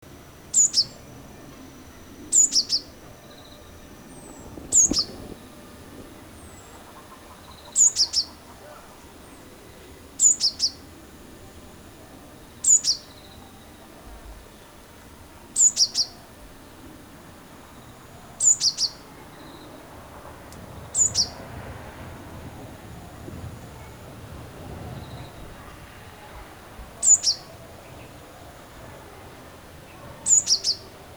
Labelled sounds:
Japanese Tit (Parus minor)
- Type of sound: call
- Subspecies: commixtus
- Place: “ Near Cixi” Hangzhou Bay Wetlands Centre, China
- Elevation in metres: 3
- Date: 2010-10-05 08:00
- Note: [Split from Great Tit P. major]